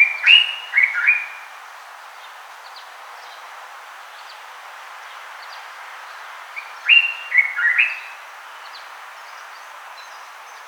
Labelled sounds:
Dark-capped Bulbul (Pycnonotus tricolor)
- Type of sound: song